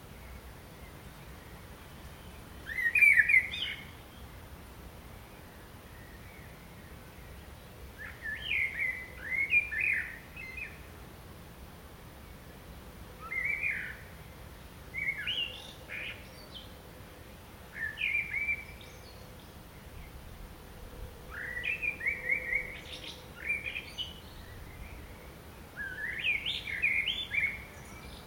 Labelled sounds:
Common Blackbird (Turdus merula)
- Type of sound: song
- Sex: male
- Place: Arnhem, Arnhem, Gelderland, Netherlands
- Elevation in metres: 10
- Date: 2015-05-02 05:30